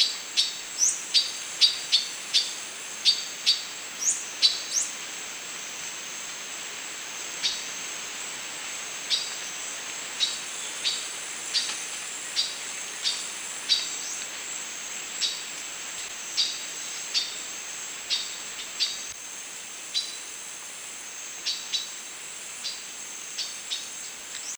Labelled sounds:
Silver-beaked Tanager (Ramphocelus carbo)
- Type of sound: call